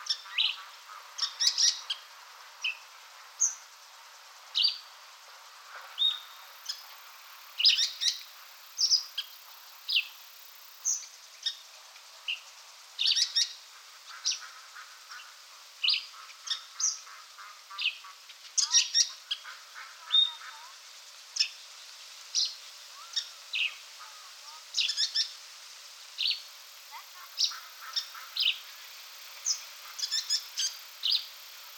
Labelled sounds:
Yellow-green Vireo (Vireo flavoviridis)
- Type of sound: song